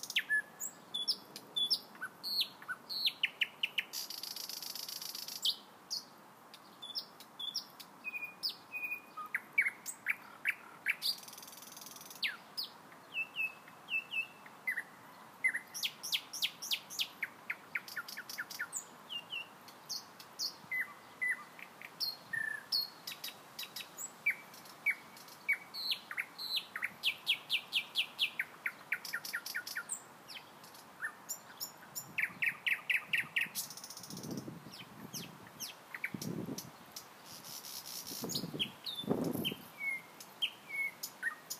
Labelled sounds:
Thrush Nightingale (Luscinia luscinia)
- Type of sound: song